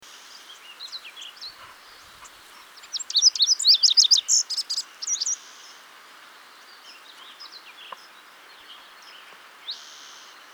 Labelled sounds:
Lazuli Bunting (Passerina amoena)
- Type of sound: song
- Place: Andrew Molera Park (near Big Sur), Monterey County, California, United States
- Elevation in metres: 30
- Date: 2015-05-18 06:15